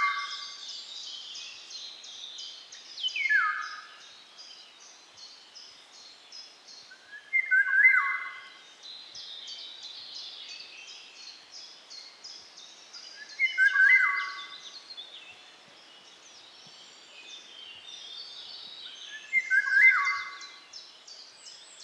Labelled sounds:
Eurasian Golden Oriole (Oriolus oriolus)
- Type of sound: song